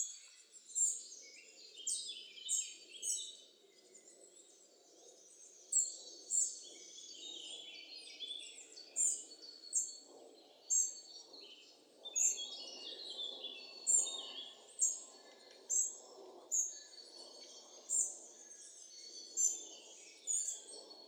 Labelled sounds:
Spotted Flycatcher (Muscicapa striata)
- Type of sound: song